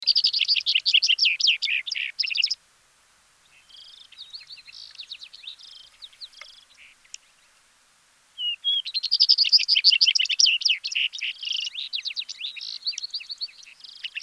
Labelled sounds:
Vesper Sparrow (Pooecetes gramineus)
- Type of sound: song
- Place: Gunnison State Wildlife Area, Gunnison County, Colorado, United States
- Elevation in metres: 2400
- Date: 2015-04-20 09:30
- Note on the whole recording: Possibly same bird as XC366653..same bird as XC366656